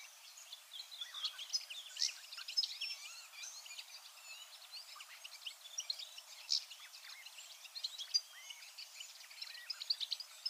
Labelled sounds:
Redwing (Turdus iliacus)